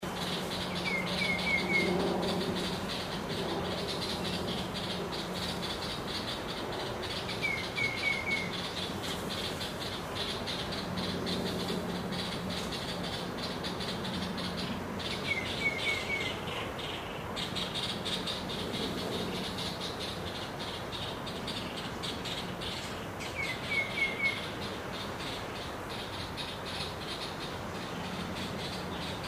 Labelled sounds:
Rufous-capped Babbler (Cyanoderma ruficeps)
- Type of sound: song
- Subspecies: praecognitum
- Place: Da’an District (near Taipei), Taipei City, Taiwan
- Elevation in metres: 20
- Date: 2014-01-02 09:11